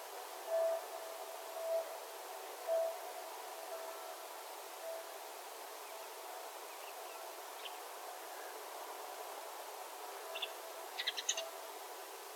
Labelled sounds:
Eurasian Tree Sparrow (Passer montanus)